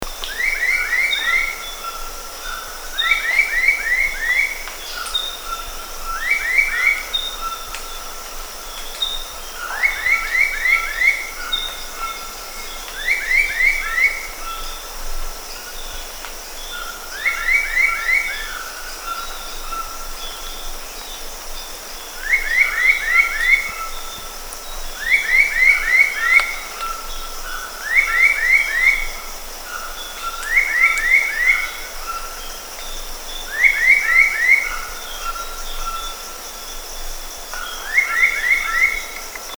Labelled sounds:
Citron-bellied Attila (Attila citriniventris)
- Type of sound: chamado
- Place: Mutum - Transecto 06 - MD, Porto Velho-RO, Rondônia, Brazil
- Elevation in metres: 100
- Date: 2015-10-30 06:50